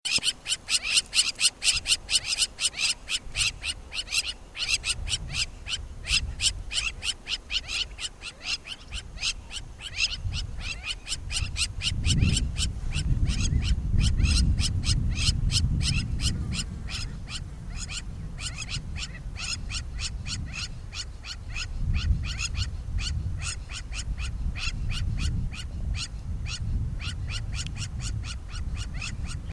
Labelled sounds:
Crowned Lapwing (Vanellus coronatus)
- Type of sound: call
- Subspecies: coronatus
- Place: Lazy J Ranch, Lusaka, Zambia
- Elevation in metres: 1311
- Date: 2012-06-23